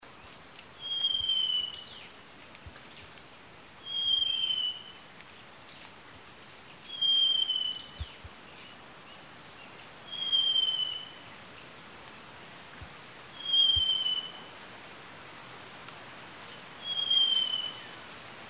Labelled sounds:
Tawny-crowned Greenlet (Tunchiornis ochraceiceps)
- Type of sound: call, song
- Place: Yasuni NP at Parakeet Lick, Orellana, Ecuador
- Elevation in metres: 250
- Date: 2007-02-17 12:10
- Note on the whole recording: Response to playback from a bird perched about 8-9m up; part of a Thamnomanes caesius flock. On a slope with palm-dominated understory, broken 20m-tall canopy